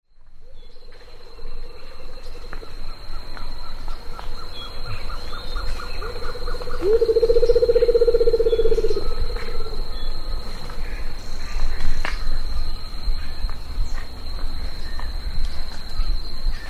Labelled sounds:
Amazonian Motmot (Momotus momota)
- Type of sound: long song
- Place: Chapada dos Guimarães, Mato Grosso state, Brazil
- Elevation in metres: 700
- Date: 2011-06-08 06:30
- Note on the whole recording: on playback response previous recording (XC90812)